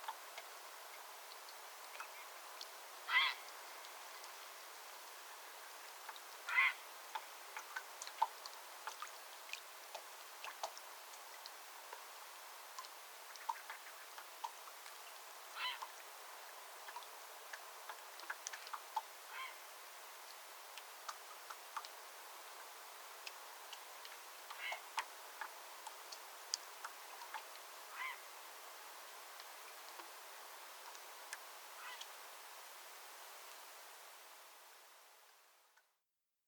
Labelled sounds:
Grey Heron (Ardea cinerea)
- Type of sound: nocturnal flight call